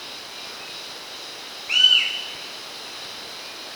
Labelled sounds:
Lesser Yellownape (Picus chlorolophus)
- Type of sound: call
- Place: Peninsular Malaysia (near Tanah Rata), Pahang, Malaysia
- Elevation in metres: 1500
- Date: 1984-07-31 09:30
- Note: Single call of a male high in treetops in montane forest below Robinson Falls